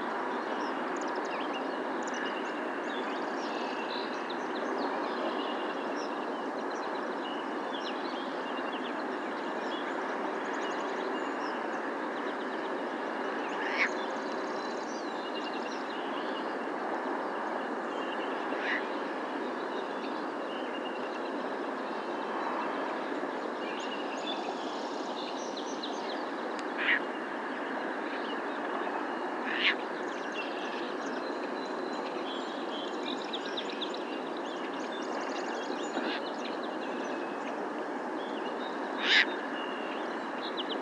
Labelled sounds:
Caspian Tern (Hydroprogne caspia)